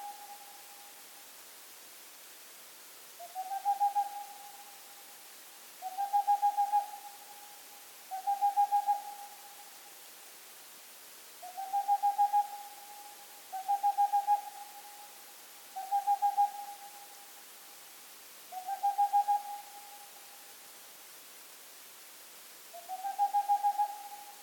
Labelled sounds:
Boreal Owl (Aegolius funereus)
- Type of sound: song